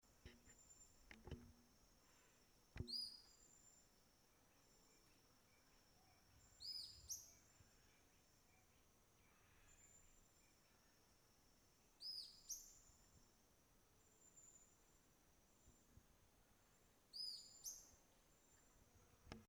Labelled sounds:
Whiskered Myiobius (Myiobius barbatus)
- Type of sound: song
- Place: Brejinho de Nazaré, Brejinho de Nazaré, Tocantins, Brazil
- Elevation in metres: 340
- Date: 2015-03-02 07:00